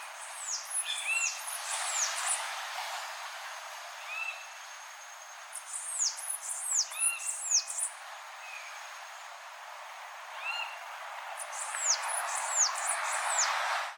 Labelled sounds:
Bananaquit (Coereba flaveola)
- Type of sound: song
- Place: Bahía Drake, Puntarenas, Costa Rica
- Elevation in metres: 40
- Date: 2020-01-19 07:00